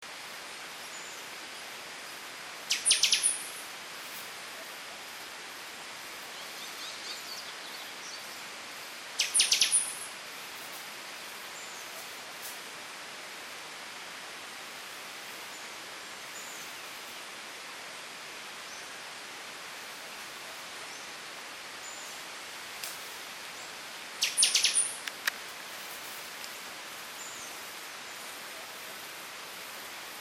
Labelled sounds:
Buffy-fronted Seedeater (Sporophila frontalis)
- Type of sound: song
- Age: adult
- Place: Boa Nova, Bahia, Brazil
- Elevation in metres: 750
- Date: 2015-01-25 09:00